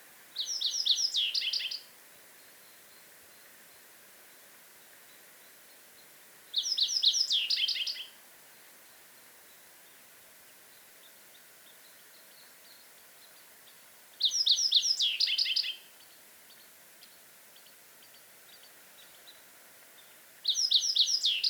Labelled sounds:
Yellow-eyed Junco (Junco phaeonotus)